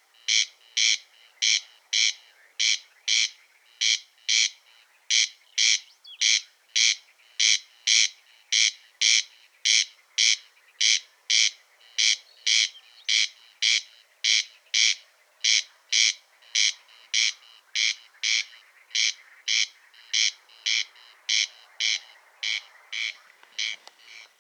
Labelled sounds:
Corn Crake (Crex crex)
- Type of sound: song